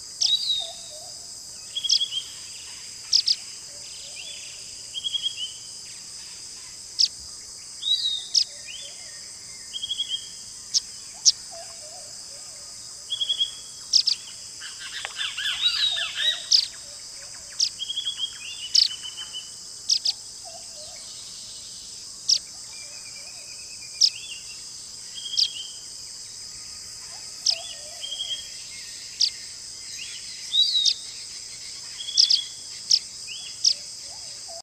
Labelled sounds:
White-banded Swallow (Atticora fasciata)
- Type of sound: call